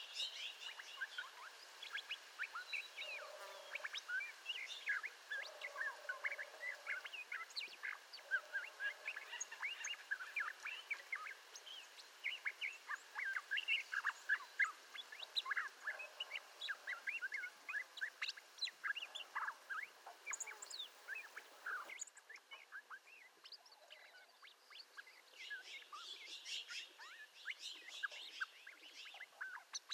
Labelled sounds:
Curve-billed Thrasher (Toxostoma curvirostre)
- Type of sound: whisper song